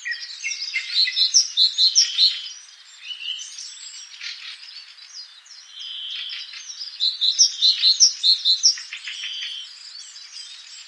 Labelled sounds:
Song Thrush (Turdus philomelos)
- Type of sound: song